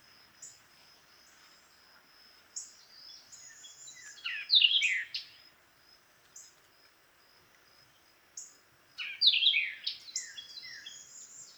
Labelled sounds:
White-eyed Vireo (Vireo griseus)
- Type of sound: song